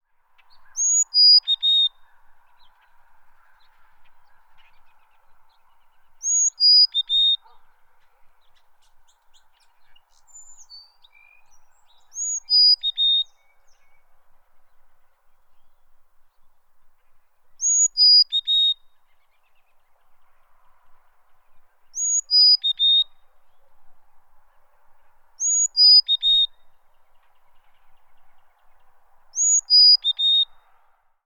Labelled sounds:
Carolina Chickadee (Poecile carolinensis)
- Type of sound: song
- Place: Sewanee, Franklin County, Tennessee, United States
- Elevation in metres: 580
- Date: 2008-03-11 18:21